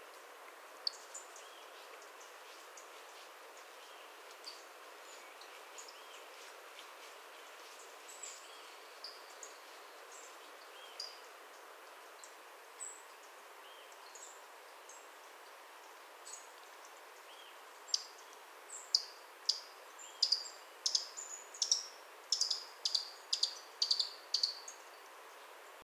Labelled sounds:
White-throated Treerunner (Pygarrhichas albogularis)
- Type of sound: call